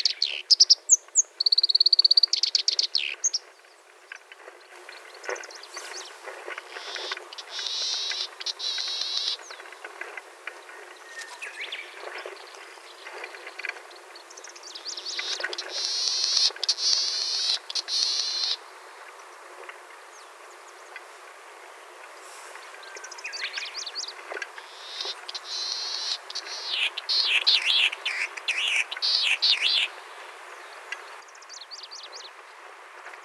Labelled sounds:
Latham's Snipe (Gallinago hardwickii)
- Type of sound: flight call, song
- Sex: male
- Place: Lake Furen (site 2) Hokkaido, Japan
- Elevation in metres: 2
- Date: 2013-06-22 18:51
- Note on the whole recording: Sitting on a telephone pole and using this as its base for occasional aerial flights. Some noise was removed from this cut, so sections have been removed